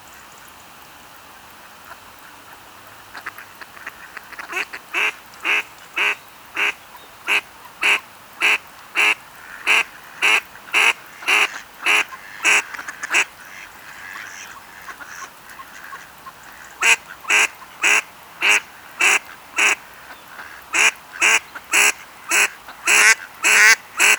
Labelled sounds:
Mallard (Anas platyrhynchos)